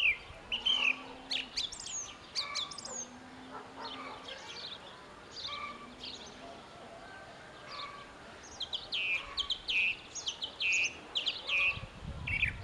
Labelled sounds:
Song Thrush (Turdus philomelos)
- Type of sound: song